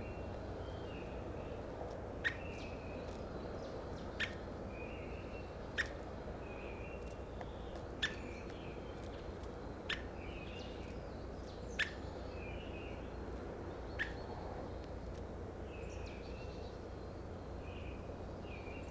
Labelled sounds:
White-backed Woodpecker (Dendrocopos leucotos)
- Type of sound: call